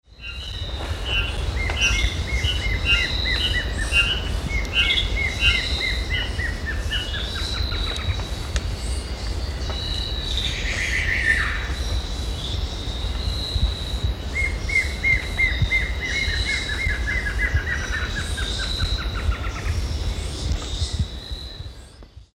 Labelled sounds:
Plain Antvireo (Dysithamnus mentalis)
- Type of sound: duet
- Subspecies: napensis
- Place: Morona-Santiago: w-slope Cord. de Cutucú, Ecuador
- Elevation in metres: 1400
- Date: 2002-08-23 05:58